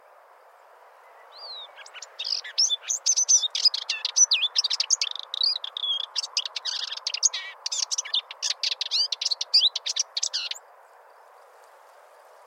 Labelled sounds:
Western Subalpine Warbler (Curruca iberiae)
- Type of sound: song
- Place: Leuk, Leuk, Wallis, Switzerland
- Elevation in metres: 1000
- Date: 2017-06-02 20:15
- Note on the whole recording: same ind. as XC373745